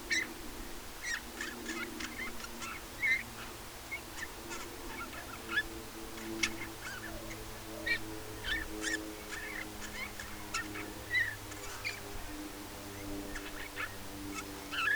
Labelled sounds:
Eurasian Bullfinch (Pyrrhula pyrrhula)